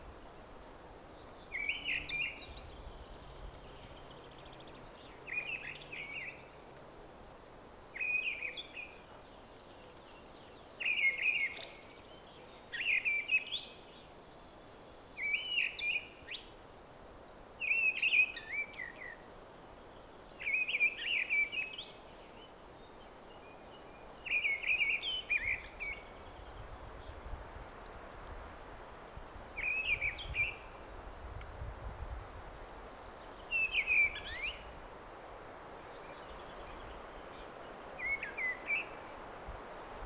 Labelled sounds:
Mistle Thrush (Turdus viscivorus)
- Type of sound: song
- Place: La Motte-Saint-Martin, Isere, Rhone-Alpes, France
- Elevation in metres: 1500
- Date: 2013-05-20 08:30